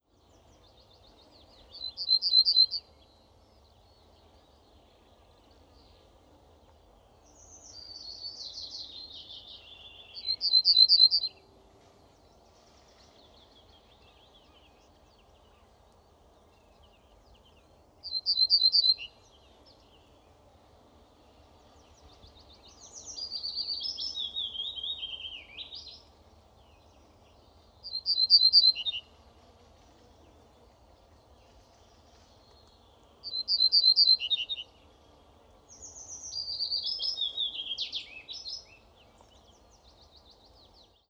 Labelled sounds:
Ortolan Bunting (Emberiza hortulana)
- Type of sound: song
- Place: Degernäs, Umeå, Västerbottens län, Sweden
- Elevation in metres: 10
- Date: 2019-05-18 08:30